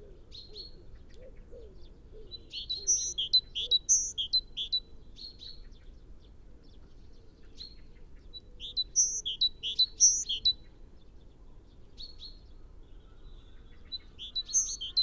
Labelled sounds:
Great Tit (Parus major)